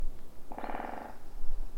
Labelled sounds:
Great Spotted Woodpecker (Dendrocopos major)
- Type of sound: drumming
- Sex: male
- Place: Kanadaskogen, Bergen, Vestland, Norway
- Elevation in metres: 130
- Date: 2022-03-24 09:30